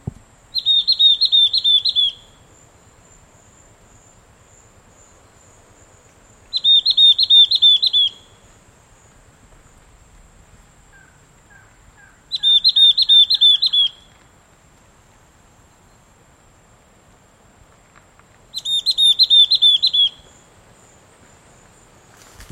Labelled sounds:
Ferruginous-backed Antbird (Myrmoderus ferrugineus)
- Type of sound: song
- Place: Rio Grande forest reserve, Bolívar, Venezuela
- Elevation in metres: 160
- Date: 2011-04-01 00:00